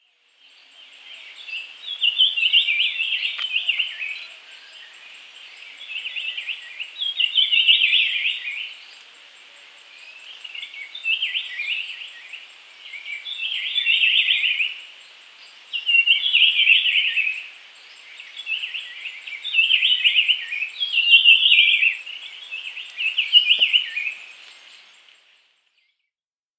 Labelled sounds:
Brown-cheeked Fulvetta (Alcippe poioicephala)
- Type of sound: song
- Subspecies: karenni
- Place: Baan Songnok, Kaeng Krachan, Phetchaburi, Thailand
- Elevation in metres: 150
- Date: 2014-12-03 17:30